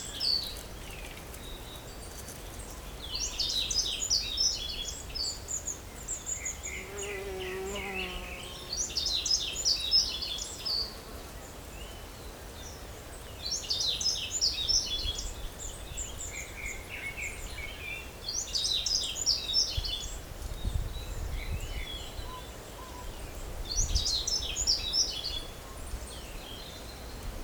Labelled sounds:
Yellow-throated Bunting (Emberiza elegans)
- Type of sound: song